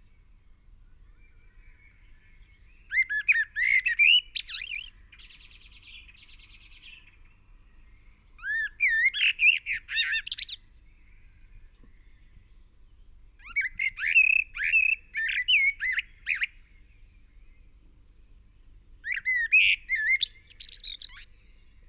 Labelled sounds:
Common Blackbird (Turdus merula)
- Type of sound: song